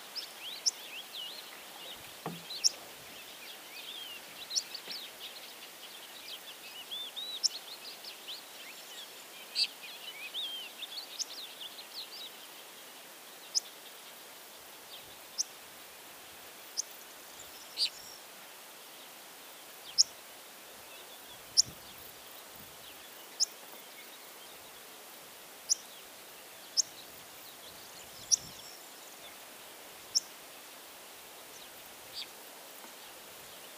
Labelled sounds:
Corn Bunting (Emberiza calandra)
- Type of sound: call
- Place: Campiña Sur (near Llera), Badajoz, Extremadura, Spain
- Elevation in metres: 380
- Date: 2020-06-01 14:30